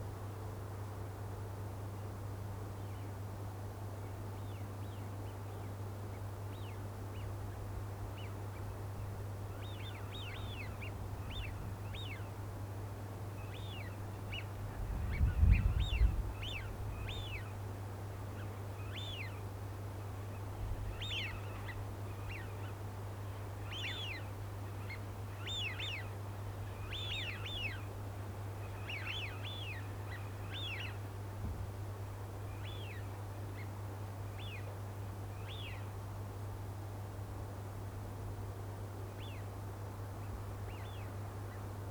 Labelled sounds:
Eurasian Wigeon (Mareca penelope)
- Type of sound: nocturnal flight call
- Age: adult
- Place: Great Britain, Kent, England, United Kingdom
- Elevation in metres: 10
- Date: 2022-03-24 22:58
- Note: -Tascam DR-40x